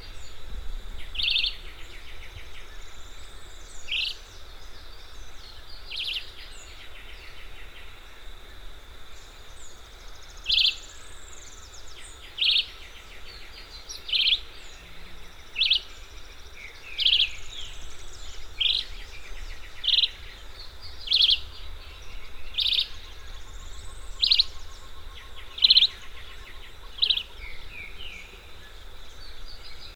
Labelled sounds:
Red-eyed Vireo (Vireo olivaceus)
- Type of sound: song